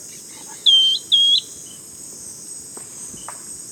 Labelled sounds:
Chico's Tyrannulet (Zimmerius chicomendesi)
- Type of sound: song
- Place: Machadinho d'Oeste, Rondônia, Brazil
- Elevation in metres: 120
- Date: 2023-09-23 16:00